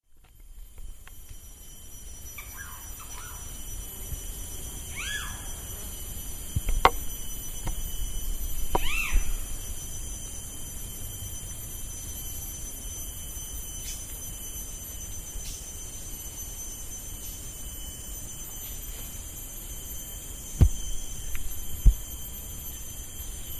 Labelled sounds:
Banded Broadbill (Eurylaimus javanicus)
- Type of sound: call, song
- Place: Panti Bird Sanctuary, Johor, Malaysia
- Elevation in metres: 30
- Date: 2014-08-01 11:30
- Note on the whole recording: 5 or 6 birds in middle layer a little off Bunker Trail. Lots of calling over a prolonged period